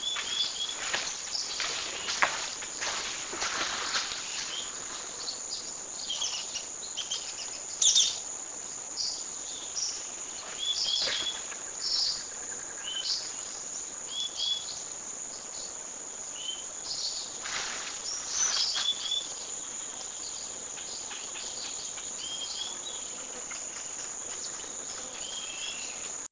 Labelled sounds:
Mouse-colored Tyrannulet (Phaeomyias murina)
- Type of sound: song